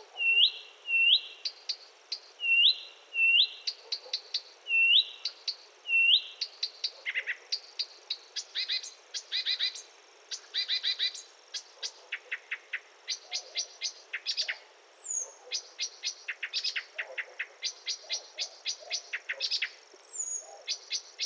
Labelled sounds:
Blyth's Reed Warbler (Acrocephalus dumetorum)
- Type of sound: song